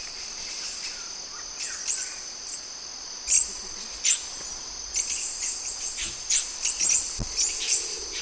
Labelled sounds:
Red-flanked Lorikeet (Hypocharmosyna placentis)
- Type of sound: call, flight call
- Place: Buli Road, East Halmahera, North Maluku, Indonesia
- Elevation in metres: 550
- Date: 2014-09-20 08:30